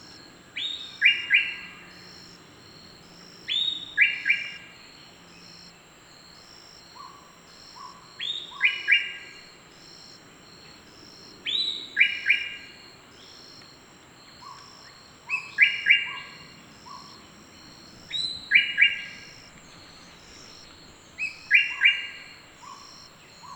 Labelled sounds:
Greater Racket-tailed Drongo (Dicrurus paradiseus)
- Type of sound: song